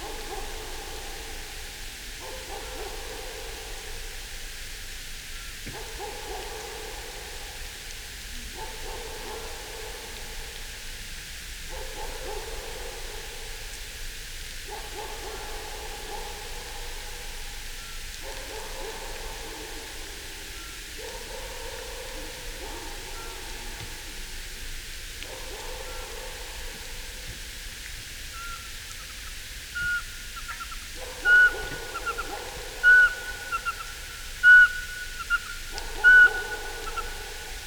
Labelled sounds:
Eurasian Pygmy Owl (Glaucidium passerinum)
- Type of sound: song